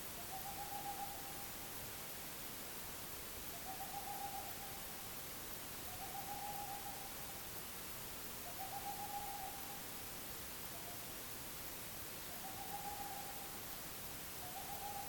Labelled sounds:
Boreal Owl (Aegolius funereus)